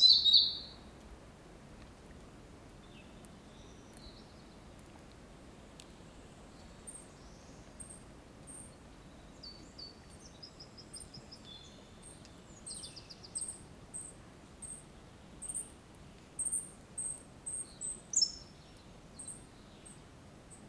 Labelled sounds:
Red-breasted Flycatcher (Ficedula parva)
- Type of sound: song